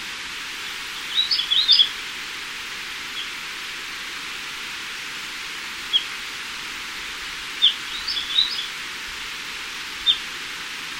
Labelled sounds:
Bianchi's Warbler (Phylloscopus valentini)
- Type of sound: song
- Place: Jiuzhaigou, China
- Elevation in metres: 2300
- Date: 2015-05-30 11:30